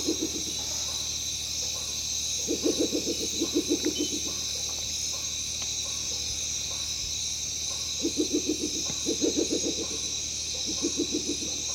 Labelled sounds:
Spectacled Owl (Pulsatrix perspicillata)